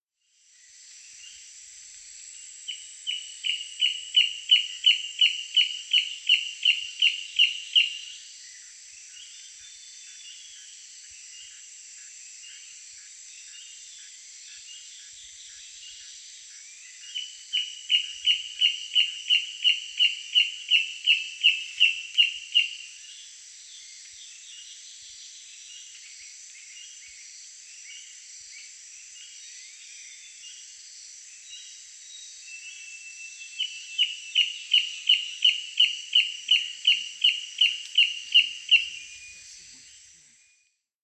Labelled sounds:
Bamboo Antshrike (Cymbilaimus sanctaemariae)
- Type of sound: song
- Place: Amazon Manu Lodge, Madre de Dios, Peru
- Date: 2009-07-23 08:30
- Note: ID certainty 100%. (Archiv. tape 543 side A track 140 seq. A)